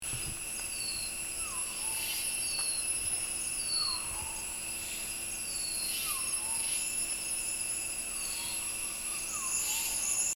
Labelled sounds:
Little Slaty Flycatcher (Ficedula basilanica)
- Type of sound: song
- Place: Mindanao; Zamboanga, Cabo Negro, Philippines
- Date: 2009-12-10
- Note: Previously published on AVoCet as AV8067. Certainty: slightly less than 100%. ID determined by: not specifically indicated; recordist normally sees birds recorded and indicates if any question. GPS: rough estimate; Cabo Negro not found